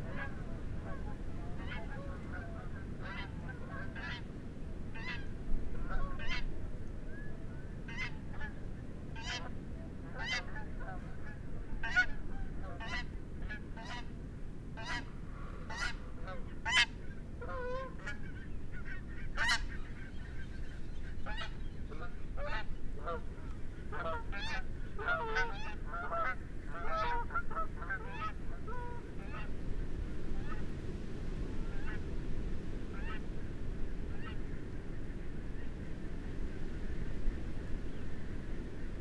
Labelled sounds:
Barnacle Goose (Branta leucopsis)